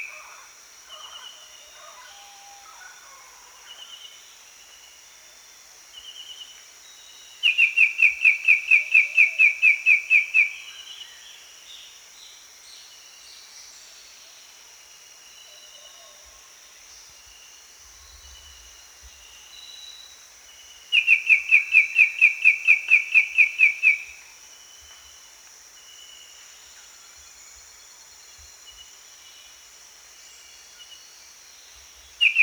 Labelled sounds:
Black-headed Antbird (Percnostola rufifrons)
- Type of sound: song